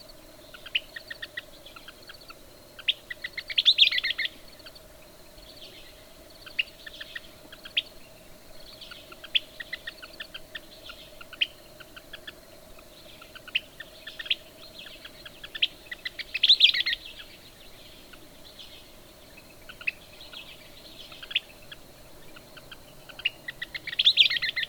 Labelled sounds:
Western Kingbird (Tyrannus verticalis)
- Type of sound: song